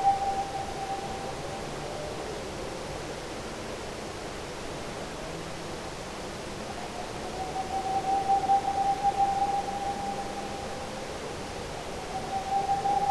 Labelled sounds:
Boreal Owl (Aegolius funereus)
- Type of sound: song